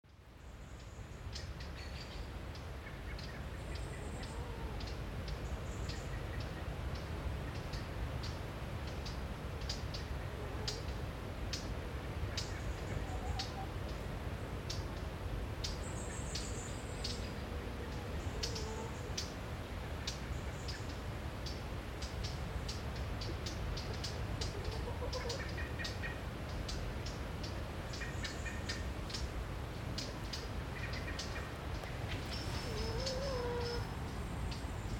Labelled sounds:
Eurasian Blackcap (Sylvia atricapilla)
- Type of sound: alarm call
- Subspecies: gularis
- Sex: male
- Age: adult
- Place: Trilho da Rocha do Penedo (near Raminho), Angra do Heroísmo, Açores, Portugal
- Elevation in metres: 130
- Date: 2022-11-05 18:00
- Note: Domestic chikens in the background